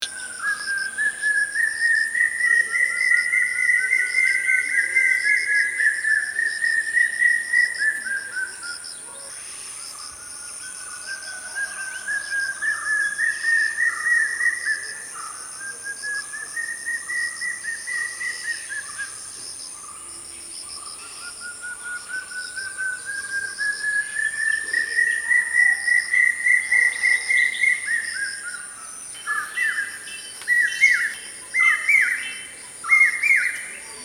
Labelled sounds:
Common Hawk-Cuckoo (Hierococcyx varius)
- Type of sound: call
- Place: Nilambur, Malappuram, Kerala, India
- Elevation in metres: 30
- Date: 2015-03-08 09:00